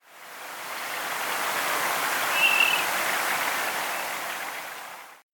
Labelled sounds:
Water Rail (Rallus aquaticus)
- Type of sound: flight call
- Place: Hägendorf, Olten, Solothurn, Switzerland
- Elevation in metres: 500
- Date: 2016-04-07 02:39